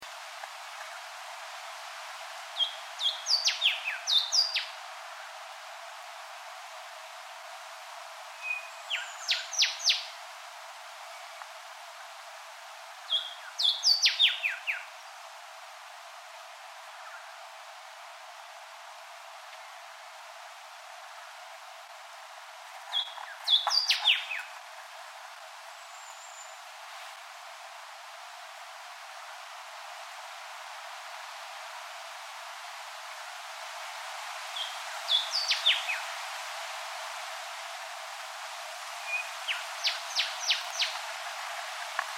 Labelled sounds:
Bornean Whistler (Pachycephala hypoxantha)
- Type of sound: song
- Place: Mount Kinabalu, Jalan Kinabalu, Sabah, Malaysia
- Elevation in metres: 1800
- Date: 2016-01-27 08:30
- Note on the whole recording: same individual with XC303018